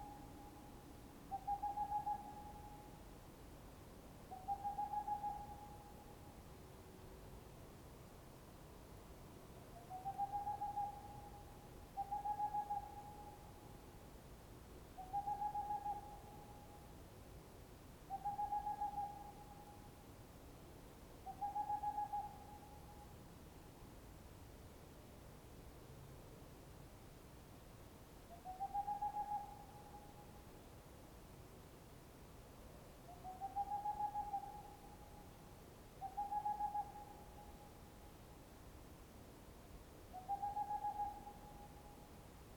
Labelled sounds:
Boreal Owl (Aegolius funereus)
- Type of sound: song